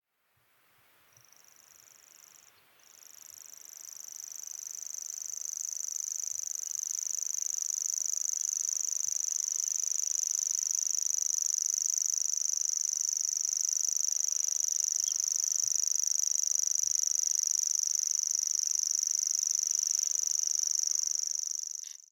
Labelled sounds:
Common Grasshopper Warbler (Locustella naevia)
- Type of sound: song
- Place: Klepp, Rogaland, Norway
- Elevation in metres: 0
- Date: 2021-06-09 00:30